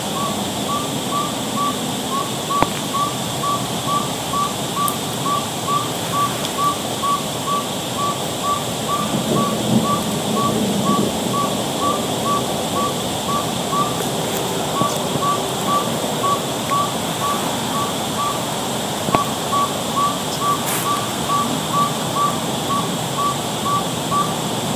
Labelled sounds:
Northern Saw-whet Owl (Aegolius acadicus)
- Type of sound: song
- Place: Sterling, Worcester County, Massachusetts, United States
- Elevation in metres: 190
- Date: 2015-01-20 21:10
- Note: I had to amplify the audio as the bird was decente/soft. the bird was in dense habitat of pines and bush